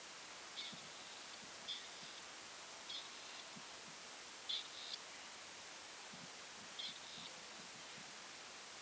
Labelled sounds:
Grey Partridge (Perdix perdix)
- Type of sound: song
- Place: Davron, Yvelines, Île-de-France, France
- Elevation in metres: 110
- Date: 2020-04-09 03:00